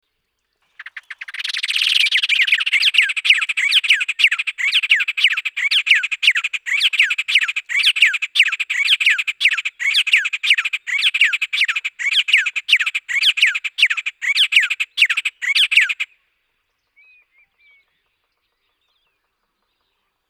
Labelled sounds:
White-rumped Tanager (Cypsnagra hirundinacea)
- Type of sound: song
- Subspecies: hirundinacea
- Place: Pampa de San Lorenzo, Riberalta, Beni, Bolivia
- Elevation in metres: 160
- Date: 2013-08-30 07:45
- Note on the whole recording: natural vocalization; calls from a pair of birds perched at fairly close range at the top of a medium-height tree in fairly open, grassy cerrado